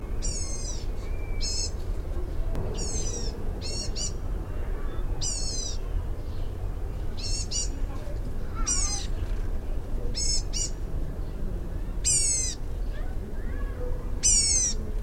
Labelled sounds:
Blue-grey Gnatcatcher (Polioptila caerulea)
- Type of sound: call
- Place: Zona arqueológica de Teotihuacán, México, Mexico
- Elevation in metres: 2300
- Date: 2015-11-22 11:30